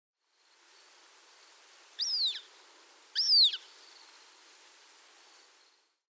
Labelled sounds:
Northern Harrier (Circus hudsonius)
- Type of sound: call
- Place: Whitewater Draw WA, near McNeal, Cochise Co, Arizona, United States
- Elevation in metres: 1200
- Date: 2012-02-05 15:09